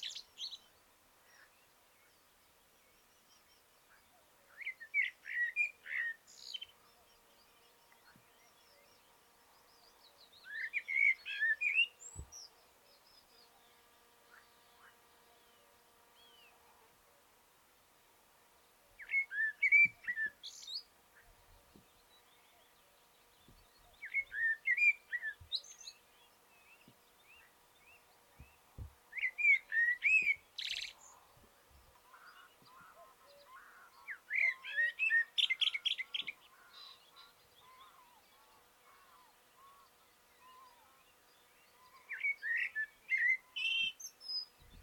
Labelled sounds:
Common Blackbird (Turdus merula)
- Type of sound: song